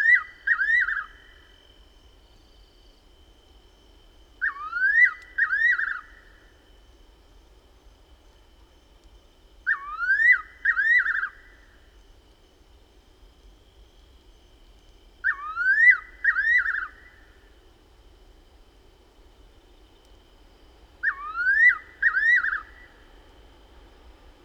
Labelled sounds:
Fiery-necked Nightjar (Caprimulgus pectoralis)
- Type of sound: song